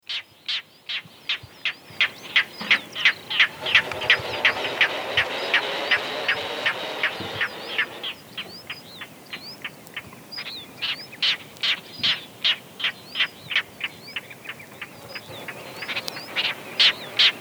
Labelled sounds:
Wood Snipe (Gallinago nemoricola)
- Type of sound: flight call, song
- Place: Wolong-Balangshan Rd, tunnel area, Sichuan, China
- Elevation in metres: 3500
- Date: 2013-05-28 05:19
- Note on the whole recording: Display flight over a large area of open grassy slope, just as it was getting light